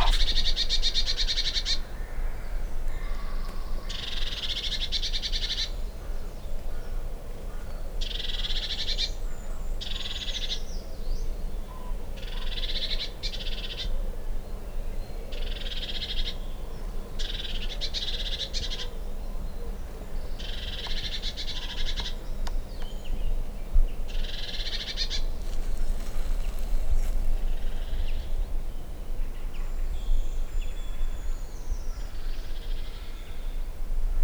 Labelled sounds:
Eurasian Blue Tit (Cyanistes caeruleus)
- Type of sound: alarm call
- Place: Northaw, Herts, United Kingdom
- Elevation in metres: 120
- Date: 2013-04-07 06:05